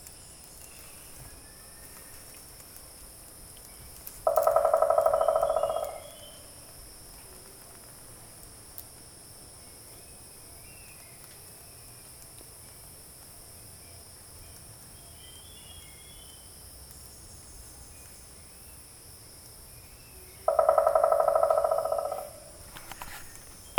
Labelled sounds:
Yellow-faced Flameback (Chrysocolaptes xanthocephalus)
- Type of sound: drumming